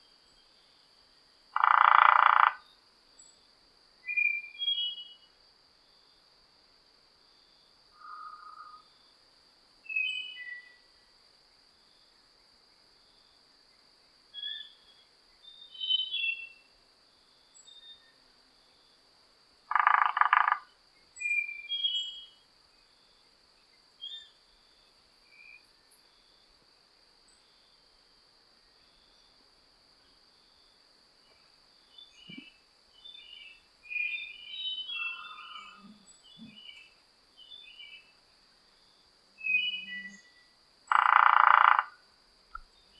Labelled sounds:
Smoky-brown Woodpecker (Leuconotopicus fumigatus)
- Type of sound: drumming
- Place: Florida, Departamento de Santa Cruz, Bolivia
- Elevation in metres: 1800
- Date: 2021-03-10 17:37